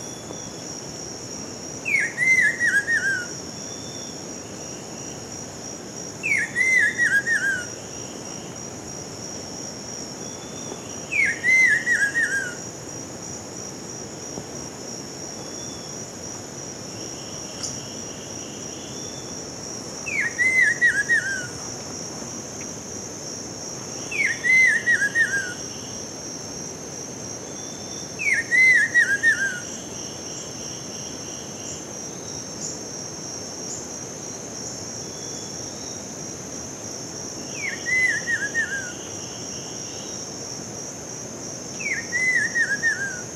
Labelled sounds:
Slate-colored Grosbeak (Saltator grossus)
- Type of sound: song